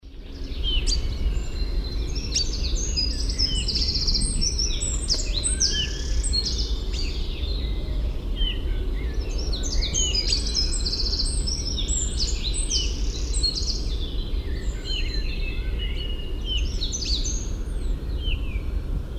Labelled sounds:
Eurasian Bullfinch (Pyrrhula pyrrhula)
- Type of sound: call
- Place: Haaksbergen, Haaksbergen, Overijssel, Netherlands
- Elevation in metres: 30
- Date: 2019-03-19 10:13
- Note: Calls loud enough, but rather an extra mix of other sounds in the recording